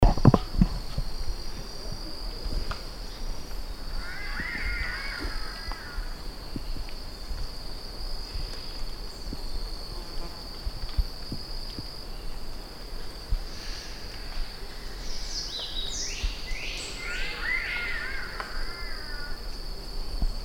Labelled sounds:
Arfak Catbird (Ailuroedus arfakianus)
- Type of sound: call
- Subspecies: arfakianus
- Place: Arfak Mountain Trek, near Mokwan Village, West Papua >1800m (approx), Indonesia
- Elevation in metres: 2400
- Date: 2017-09-25